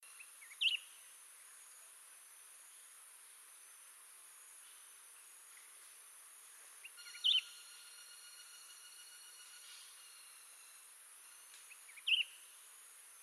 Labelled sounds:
Blue-winged Leafbird (Chloropsis moluccensis)
- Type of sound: call
- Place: Kaeng Krachan National Park, Ban Krang, KM 15-18, Phetchaburi, Thailand
- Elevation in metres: 320
- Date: 2015-01-29 15:30